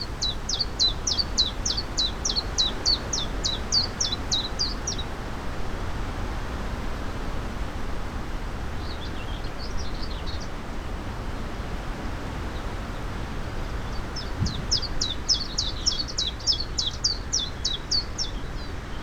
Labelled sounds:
Common Chiffchaff (Phylloscopus collybita)